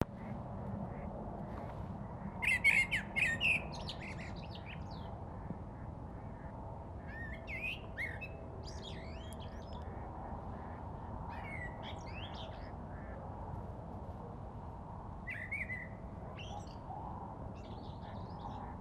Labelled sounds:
Common Blackbird (Turdus merula)
- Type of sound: song
- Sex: male
- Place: Mykolaiv, Mykolaivs'kyi district, L'vivs'ka oblast, Ukraine
- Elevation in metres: 280
- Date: 2023-03-04 06:30